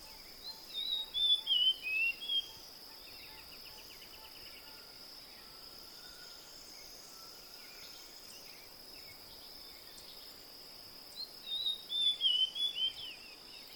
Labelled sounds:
Blue-black Grosbeak (Cyanoloxia cyanoides)
- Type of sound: song
- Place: TCU Research Station, Costa Rica
- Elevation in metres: 700
- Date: 2011-03-15 06:15
- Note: forest edge, unseen